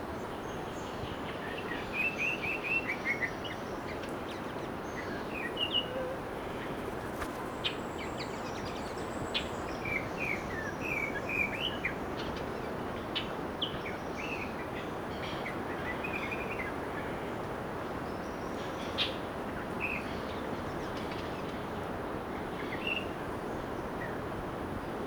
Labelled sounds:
Seychelles Warbler (Acrocephalus sechellensis)
- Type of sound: call, song, subsong
- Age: adult
- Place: Cousin Island Special Reserve, Seychelles
- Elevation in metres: 20
- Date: 2022-02-28 08:30